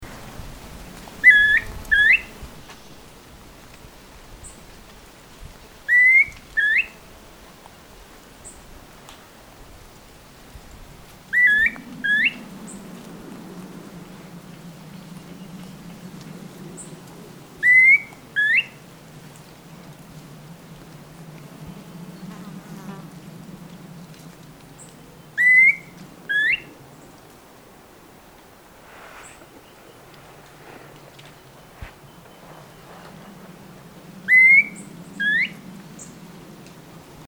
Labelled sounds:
Santa Marta Antpitta (Grallaria bangsi)
- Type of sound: song
- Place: RNA El Dorado, Sierra de Santa Marta, Magdalena, Colombia
- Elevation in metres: 2000
- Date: 2016-02-18 07:30